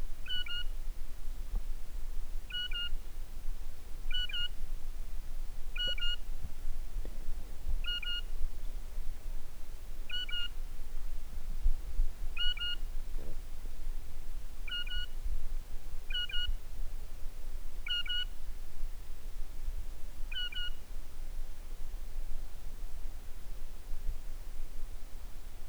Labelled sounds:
Loggerhead Shrike (Lanius ludovicianus)
- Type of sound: call